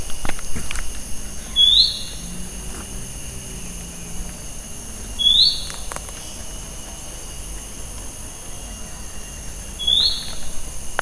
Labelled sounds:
Ferruginous Babbler (Pellorneum bicolor)
- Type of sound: masl approx call
- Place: Taman Negara National Park, Malaysia
- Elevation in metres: 220
- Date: 2019-05-30 07:00